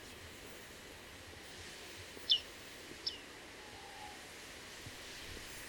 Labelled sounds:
Bearded Reedling (Panurus biarmicus)
- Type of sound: call
- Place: Marais de Pen Mané (near Locmiquélic), Morbihan, Bretagne, France
- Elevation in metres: 0
- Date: 2020-09-27 12:30